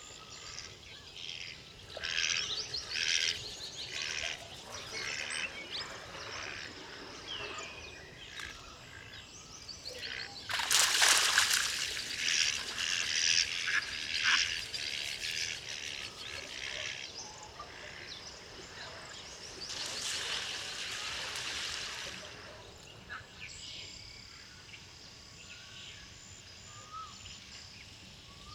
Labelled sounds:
Indian Spot-billed Duck (Anas poecilorhyncha)
- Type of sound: call